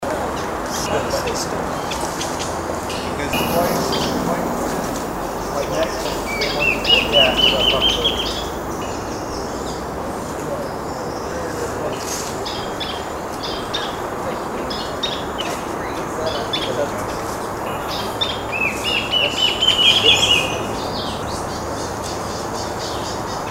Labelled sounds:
Dusky Antbird (Cercomacroides tyrannina)
- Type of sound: call, song
- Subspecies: tyrannina
- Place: Parque Metropolitano, Panama City, Panama
- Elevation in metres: 50
- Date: 2009-01-17
- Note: two birds with human voices in background and traffic noise